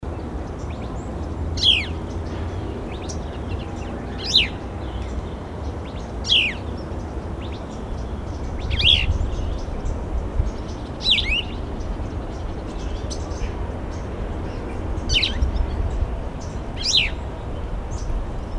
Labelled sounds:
Cassin's Vireo (Vireo cassinii)
- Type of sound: song
- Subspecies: cassinii
- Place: Zapopan, Zapopan, Jalisco, Mexico
- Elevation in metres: 1700
- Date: 2015-10-03 10:00